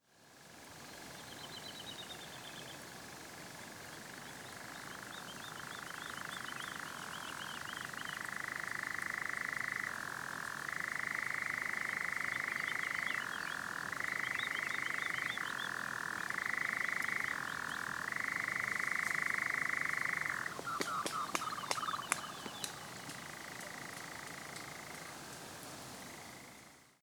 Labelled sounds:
European Nightjar (Caprimulgus europaeus)
- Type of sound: song
- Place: Varen, Tarn-et-Garonne, Occitanie, France
- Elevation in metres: 240
- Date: 2020-05-19 04:55